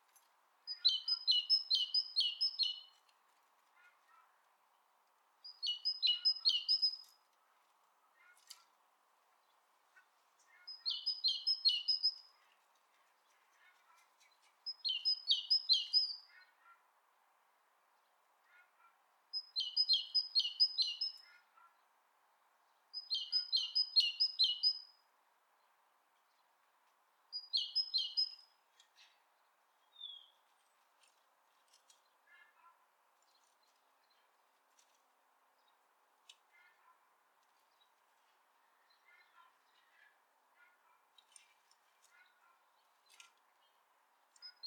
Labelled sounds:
Great Tit (Parus major)
- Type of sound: song